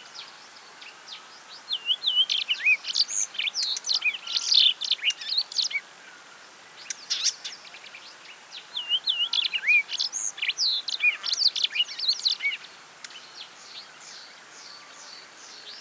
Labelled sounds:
Brimstone Canary (Crithagra sulphurata)
- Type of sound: song